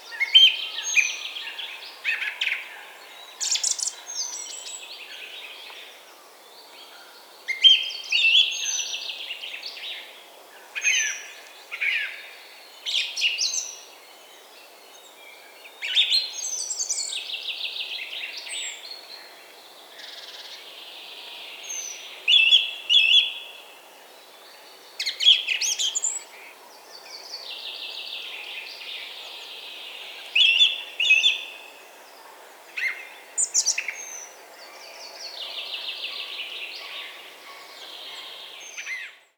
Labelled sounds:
Eurasian Blue Tit (Cyanistes caeruleus)
- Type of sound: aberrant, call
- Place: Bruksviken, Östersundom, Helsinki, Uusimaa, Finland
- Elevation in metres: 0
- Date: 2021-04-18 09:10
- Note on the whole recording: High pitched "see" calls, one "tshrr" call. Song Thrush in the foreground